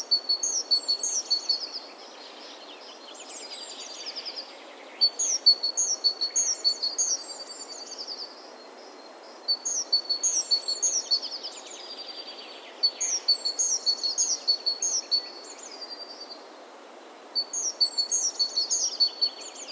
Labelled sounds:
Great Tit (Parus major)
- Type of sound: song